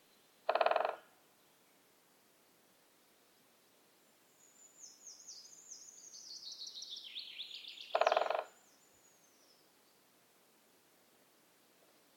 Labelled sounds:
White-backed Woodpecker (Dendrocopos leucotos)
- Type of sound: drumming
- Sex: male
- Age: adult
- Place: Gmina Łabowa (near Łomnica-Zdrój), nowosądecki, Małopolskie, Poland
- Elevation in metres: 850
- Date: 2022-05-01 09:30
- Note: Probable aberrant, unusual drumming